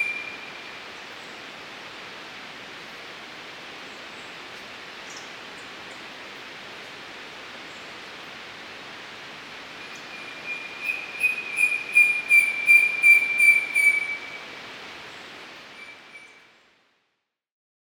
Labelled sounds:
Rufous Scrubbird (Atrichornis rufescens)
- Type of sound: song